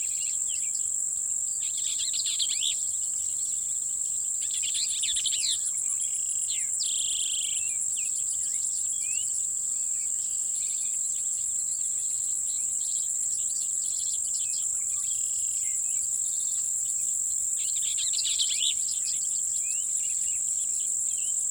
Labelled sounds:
Bell's Vireo (Vireo bellii)
- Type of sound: song